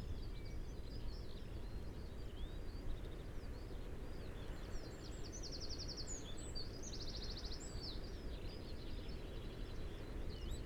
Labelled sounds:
Lesser Whitethroat (Curruca curruca)
- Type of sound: song